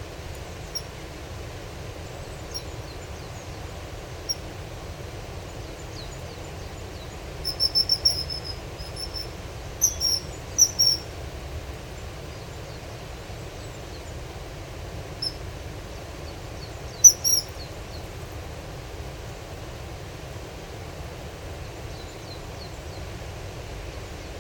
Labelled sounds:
Common Kingfisher (Alcedo atthis)